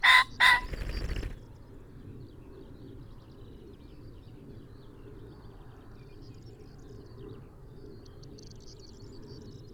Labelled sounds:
Common Pheasant (Phasianus colchicus)
- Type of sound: call
- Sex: male
- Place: Ryedale District (near Helperthorpe), North Yorkshire, England, United Kingdom
- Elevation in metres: 80
- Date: 2018-04-06 05:33
- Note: Pheasant territorial call ..? not filtered ... parabolic ... background noise